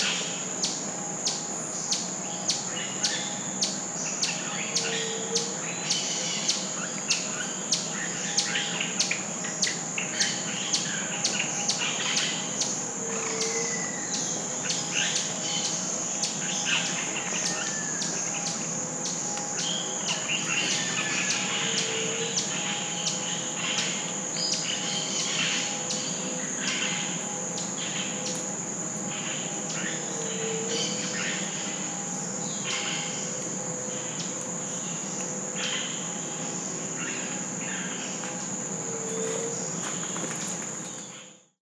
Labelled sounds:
Green-throated Mango (Anthracothorax viridigula)
- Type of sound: call